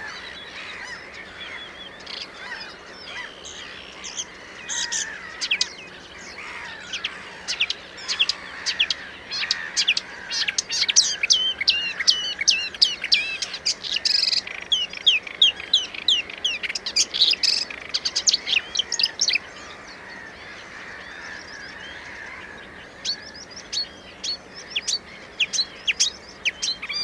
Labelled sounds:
Marsh Warbler (Acrocephalus palustris)
- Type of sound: song